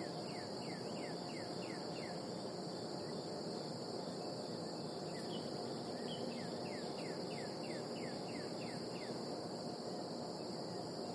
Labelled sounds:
Northern Cardinal (Cardinalis cardinalis)